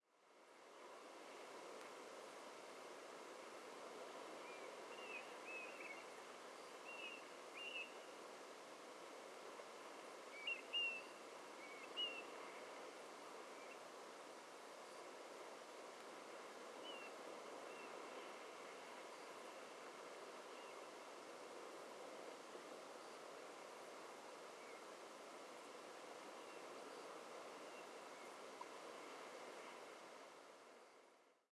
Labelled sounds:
European Golden Plover (Pluvialis apricaria)
- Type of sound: nocturnal flight call
- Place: Landsort, Nynäshamn Municipality, Stockholms län, Sweden
- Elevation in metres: 10
- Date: 2022-09-26 04:30